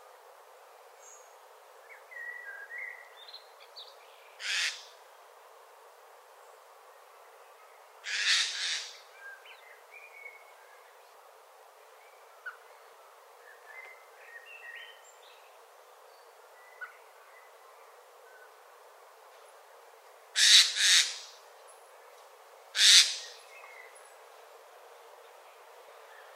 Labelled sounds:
Eurasian Jay (Garrulus glandarius)